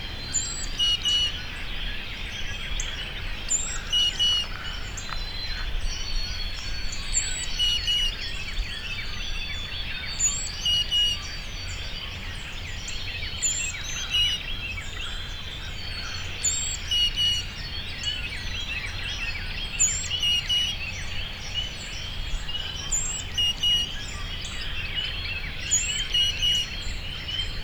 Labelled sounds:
Carolina Chickadee (Poecile carolinensis)